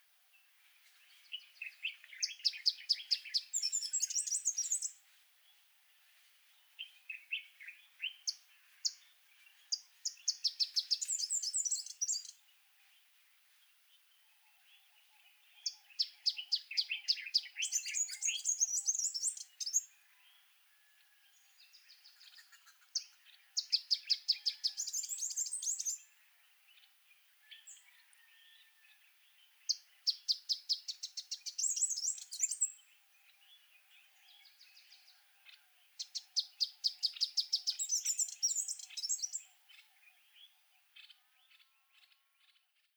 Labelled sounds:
Beautiful Sunbird (Cinnyris pulchellus)
- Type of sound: song